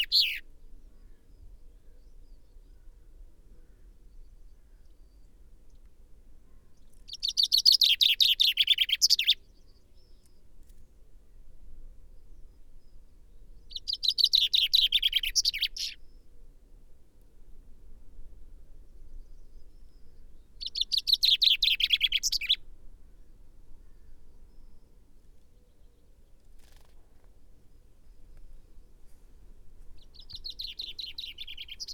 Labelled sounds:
Common Chaffinch (Fringilla coelebs)